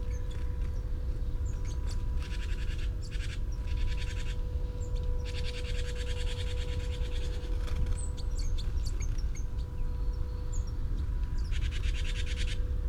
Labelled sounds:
Great Tit (Parus major)
- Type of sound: call